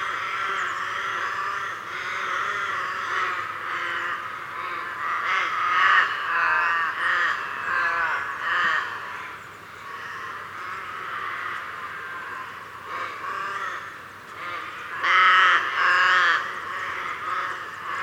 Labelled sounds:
Forest Raven (Corvus tasmanicus)
- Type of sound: call